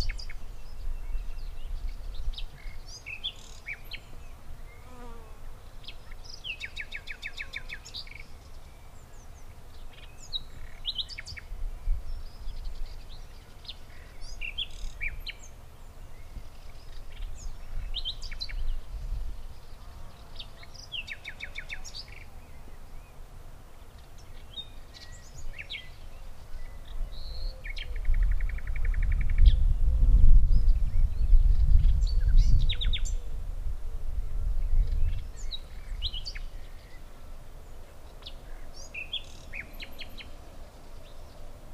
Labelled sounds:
Common Nightingale (Luscinia megarhynchos)
- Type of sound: song